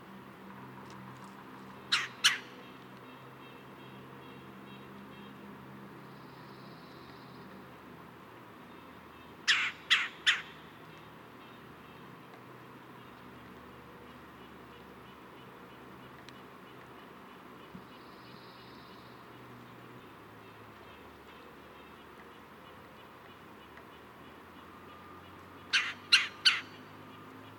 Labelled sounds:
Red-bellied Woodpecker (Melanerpes carolinus)
- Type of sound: call
- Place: Lancy Brook Wetlands Brookline / Mason, Hillsborough County, New Hampshire, United States
- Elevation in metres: 110
- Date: 2021-04-17 09:00